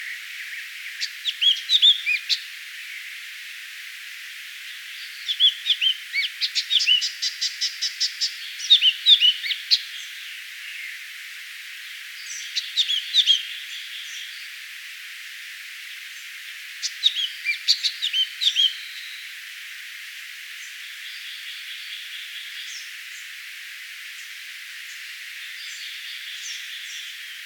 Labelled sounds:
Brown Parisoma (Curruca lugens)
- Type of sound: song
- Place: Agoro Agu Forest Reserve, Lamwo, Northern Region, Uganda
- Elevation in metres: 1900
- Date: 2016-08-08 07:30